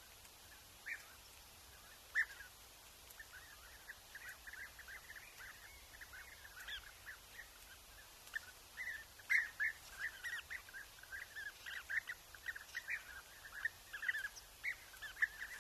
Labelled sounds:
European Bee-eater (Merops apiaster)